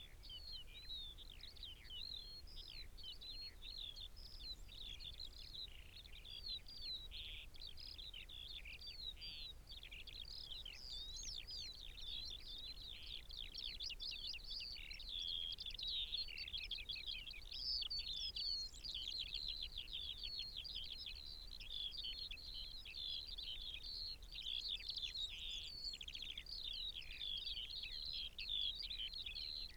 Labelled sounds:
Eurasian Skylark (Alauda arvensis)
- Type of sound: song